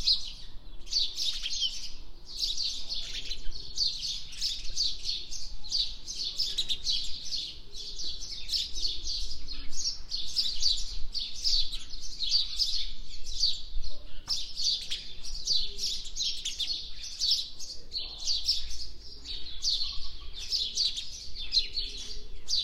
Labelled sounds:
House Sparrow (Passer domesticus)